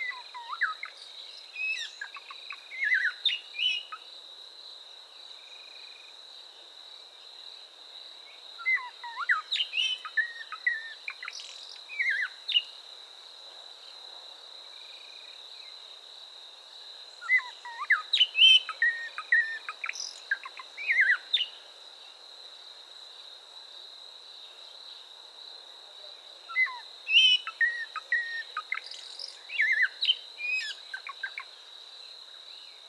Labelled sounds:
Blue Mockingbird (Melanotis caerulescens)
- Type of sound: song